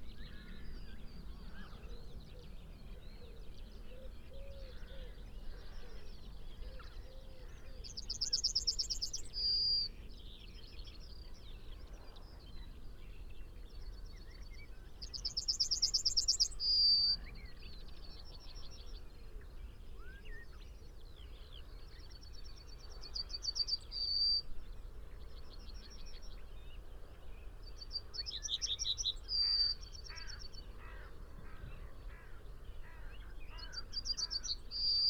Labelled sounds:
Yellowhammer (Emberiza citrinella)
- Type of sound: song